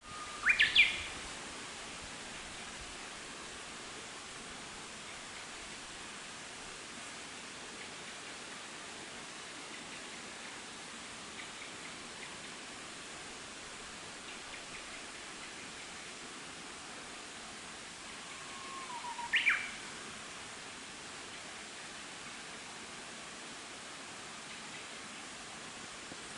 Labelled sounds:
Japanese Thrush (Turdus cardis)
- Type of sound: alarm call
- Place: Honshu (near Hatsukaichi-shi), Hiroshima-ken, Japan
- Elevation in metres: 280
- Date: 2018-05-11 14:20
- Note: Higher up the hill, quiet area. Satoyama, border between grassy overland, clearing, farm yard and some mixed forest. The turdus-like chak sound gets louder from 0:09. I believe the noise is from the strong wind. Thanks Anon Torimi for this ID